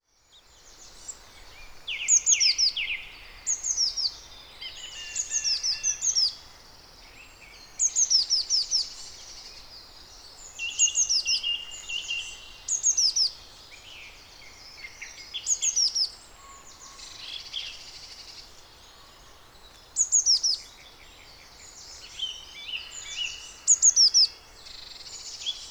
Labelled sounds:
Eurasian Blue Tit (Cyanistes caeruleus)
- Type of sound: call, song
- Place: Northaw, Herts, United Kingdom
- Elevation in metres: 120
- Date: 2024-03-18 07:45